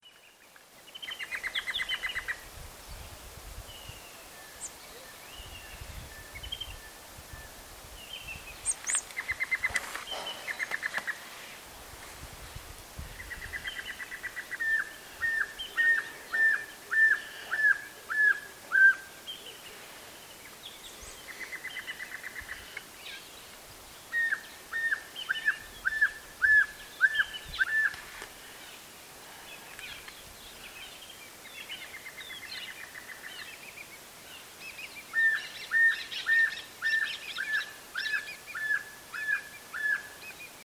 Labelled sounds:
Common Scimitarbill (Rhinopomastus cyanomelas)
- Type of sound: call
- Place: Aberdeen Plain, Western District, Eastern Cape, South Africa
- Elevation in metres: 700
- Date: 2017-09-15 07:30